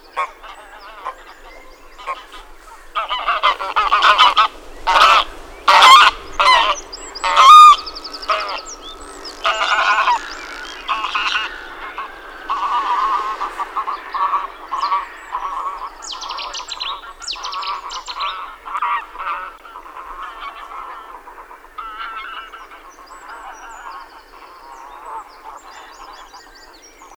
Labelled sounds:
Greylag Goose (Anser anser)
- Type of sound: call